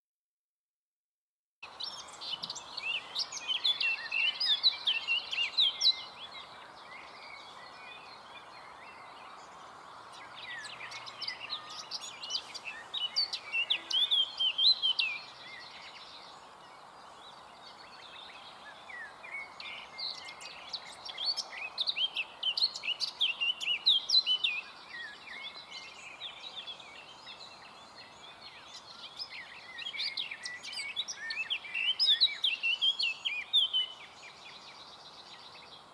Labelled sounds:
Eurasian Blackcap (Sylvia atricapilla)
- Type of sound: song
- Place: Artigues-près-Bordeaux, Gironde, Nouvelle-Aquitaine, France
- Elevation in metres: 70
- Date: 2021-05-11 09:30